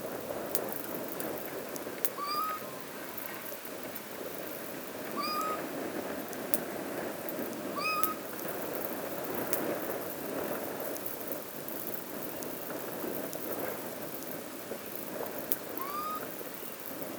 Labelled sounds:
Little Owl (Athene noctua)